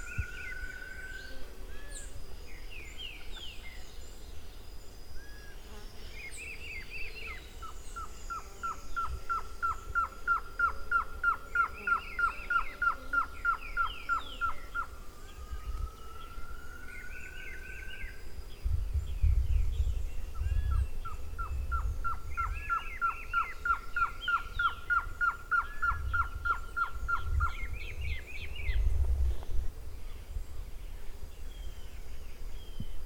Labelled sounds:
Surucua Trogon (Trogon surrucura)
- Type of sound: song